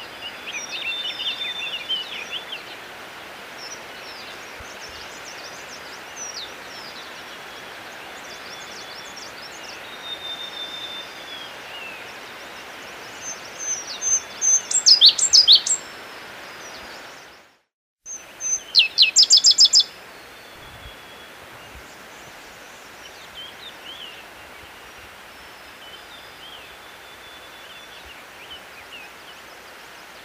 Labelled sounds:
Indian Blue Robin (Larvivora brunnea)
- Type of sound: song